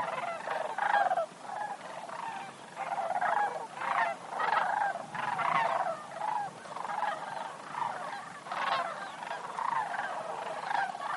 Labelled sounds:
Sandhill Crane (Antigone canadensis)
- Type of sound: call